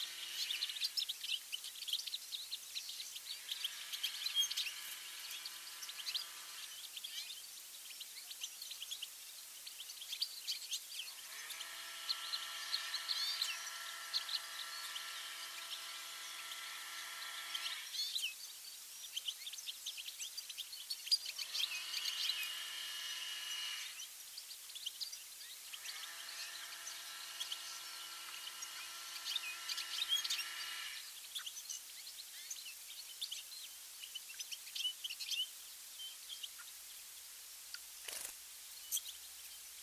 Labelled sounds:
European Goldfinch (Carduelis carduelis)